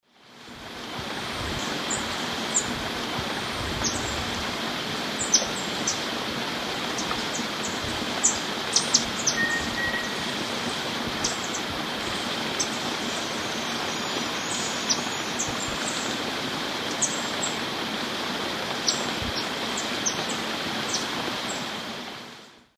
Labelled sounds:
Rufous-crested Tanager (Creurgops verticalis)
- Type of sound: call
- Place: Carchi: Chilma Alto, Ecuador
- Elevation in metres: 2185
- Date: 2002-03-08 07:45
- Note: Moore et al. 2013: Bird Sounds of Ecuador DVD Group in a mixed-species flock. Edited